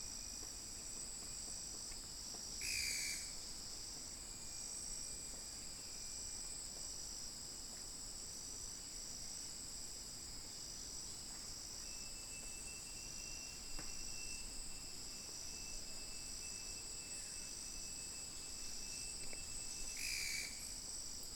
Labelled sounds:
Double-banded Pygmy Tyrant (Lophotriccus vitiosus)
- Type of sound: song
- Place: Saul, St Laurent Du Maroni, French Guiana
- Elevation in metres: 210
- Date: 2012-09-13 11:47
- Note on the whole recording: Distance to mic. 10m. Crique Limonade. Directly overhead in gallery forest along river